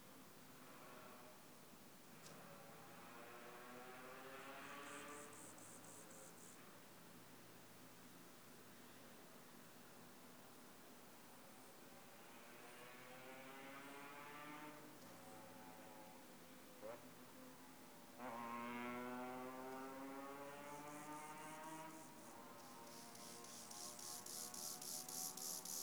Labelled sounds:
Chorthippus mollis
- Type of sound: calling song